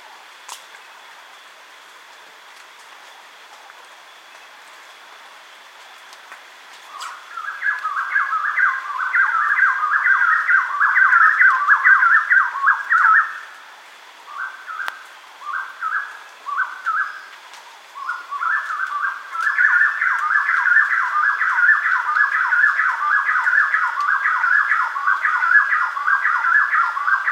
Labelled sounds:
Chestnut Wood Quail (Odontophorus hyperythrus)
- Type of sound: song